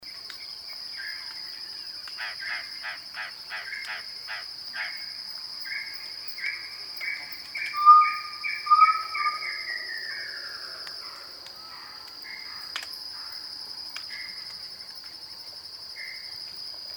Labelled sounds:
Undulated Tinamou (Crypturellus undulatus)
- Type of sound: song
- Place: Aquidauana, MS. Fazenda Aguapé, Brazil
- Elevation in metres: 128
- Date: 2004-07-15 06:09
- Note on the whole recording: Poção. Extensive wetland, surrounded by low forest. Probably a female